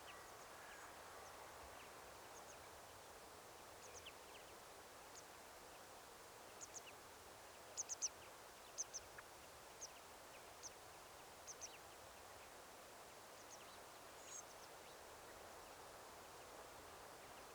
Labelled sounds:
Grey Wagtail (Motacilla cinerea)
- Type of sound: flight call
- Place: Armorique Natural Regional Park (near Ouessant), Finistère, Bretagne, France
- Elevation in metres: 30
- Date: 2018-10-30 09:00